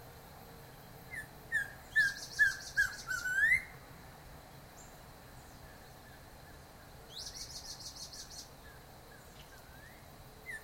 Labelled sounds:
Watkins's Antpitta (Grallaria watkinsi)
- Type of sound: song